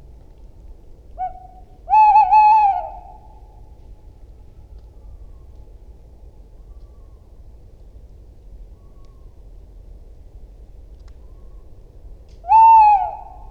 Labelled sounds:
Tawny Owl (Strix aluco)
- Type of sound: song